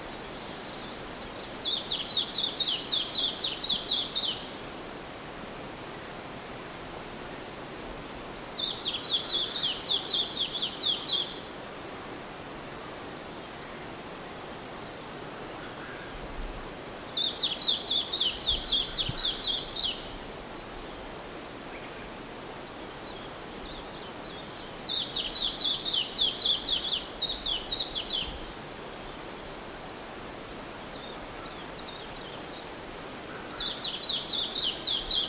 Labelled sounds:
Southern Yellow White-eye (Zosterops anderssoni)
- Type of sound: song